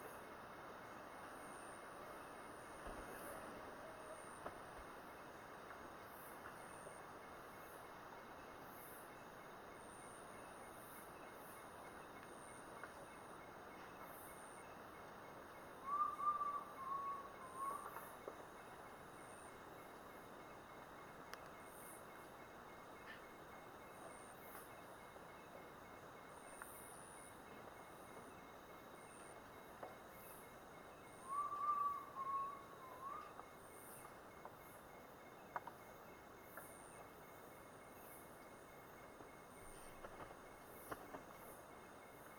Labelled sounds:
Oriental Bay Owl (Phodilus badius)
- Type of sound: song